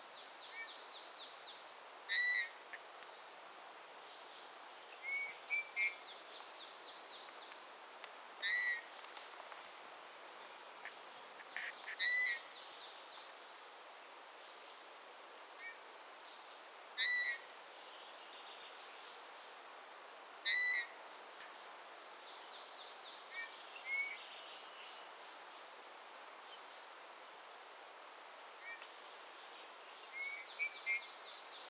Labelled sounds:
Eurasian Bullfinch (Pyrrhula pyrrhula)